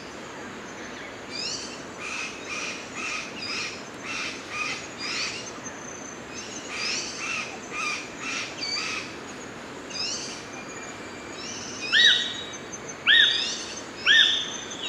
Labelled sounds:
Yellow-spotted Honeyeater (Meliphaga notata)
- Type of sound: call
- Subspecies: mixta
- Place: Twin Bridges (near Rossville), Cook Shire, Queensland, Australia
- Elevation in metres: 200
- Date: 2018-09-05 18:00
- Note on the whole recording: Rasping calls